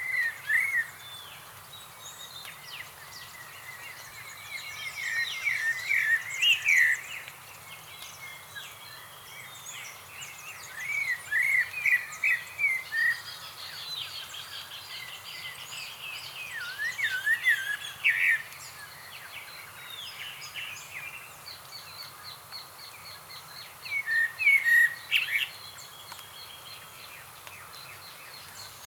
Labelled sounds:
Pale-breasted Thrush (Turdus leucomelas)
- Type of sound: song